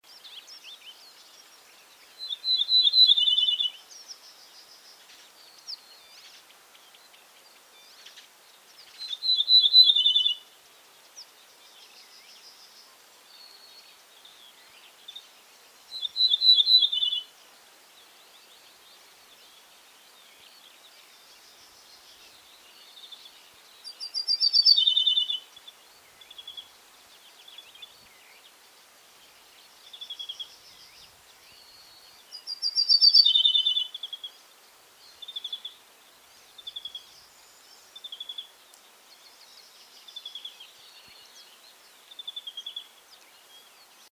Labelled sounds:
Ortolan Bunting (Emberiza hortulana)
- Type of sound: song
- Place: D, Brandenburg, Ostpriegnitz, Feldflur E Kuhhorst, Germany
- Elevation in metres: 30
- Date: 2019-05-21 14:46
- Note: Auf einer Eiche an der L17. Zwei Rufvariationen des gleichen Vogels